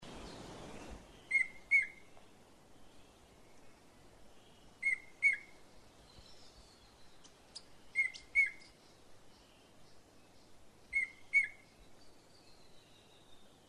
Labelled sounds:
Urubamba Antpitta (Grallaria occabambae)
- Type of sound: song
- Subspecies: occabambae
- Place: below Abra Malaga, Cuzco, towards San Luiz, Peru
- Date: 2004-10-25 10:00